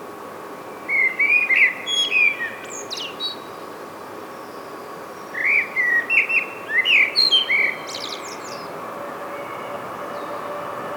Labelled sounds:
Common Blackbird (Turdus merula)
- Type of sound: song